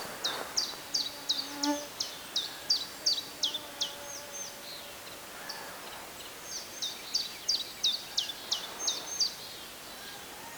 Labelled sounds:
Common Chiffchaff (Phylloscopus collybita)
- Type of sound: song